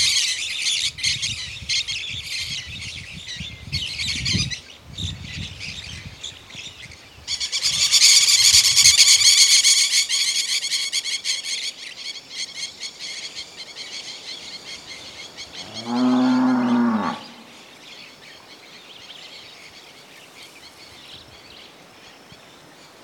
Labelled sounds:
Maroon-bellied Parakeet (Pyrrhura frontalis)
- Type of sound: call